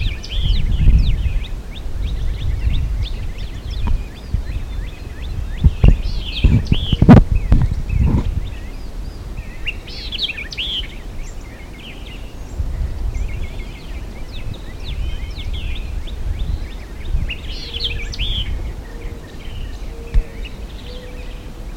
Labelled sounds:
White-eyed Vireo (Vireo griseus)
- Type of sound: song